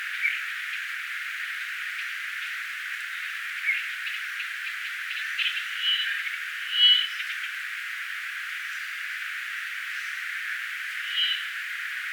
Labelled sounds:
Dark Batis (Batis crypta)
- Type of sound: call
- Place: Funo camp, Chita Forest, southern Udzungwa Scarp, Tanzania
- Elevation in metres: 896
- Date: 2019-07-05 09:49